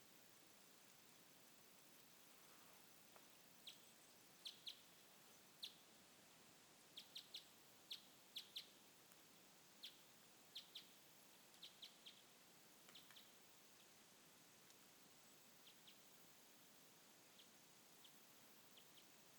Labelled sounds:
Red Crossbill (Loxia curvirostra)
- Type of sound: call
- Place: Talladega National Forest, FS Rd. 500 at the Pinhoti Trail parking lot, Cleburne County, Alabama, United States
- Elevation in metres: 380
- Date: 2014-11-08 13:00